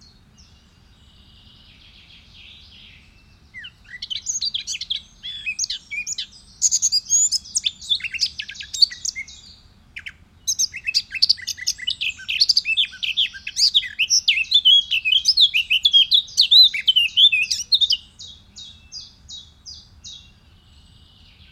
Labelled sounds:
Eurasian Blackcap (Sylvia atricapilla)
- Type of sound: song